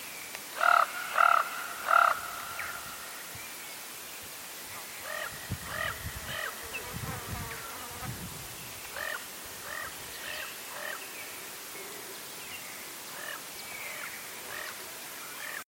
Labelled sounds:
White-necked Raven (Corvus albicollis)
- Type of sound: flight call
- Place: Graaff-Reinet, Western District, Eastern Cape, South Africa
- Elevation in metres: 1200
- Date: 2016-04-09 16:30
- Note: Two birds seen circling in the sky and calling